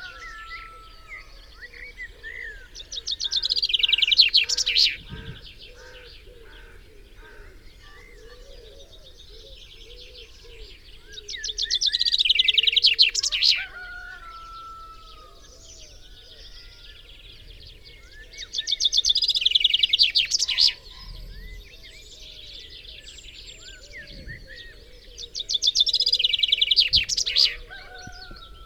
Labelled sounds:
Common Chaffinch (Fringilla coelebs)
- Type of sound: song